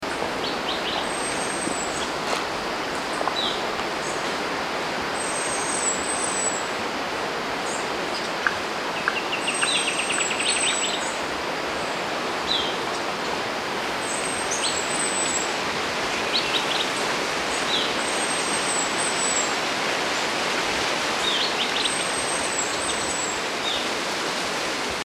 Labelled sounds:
Masked Tanager (Stilpnia nigrocincta)
- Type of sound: call
- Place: Pacaraima, Roraima, Brazil
- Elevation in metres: 950
- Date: 2020-02-10 07:30